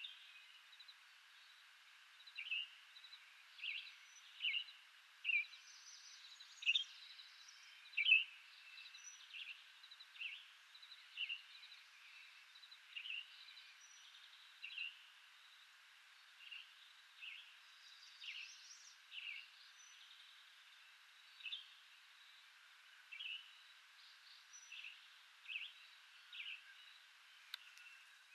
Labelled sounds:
Western Tanager (Piranga ludoviciana)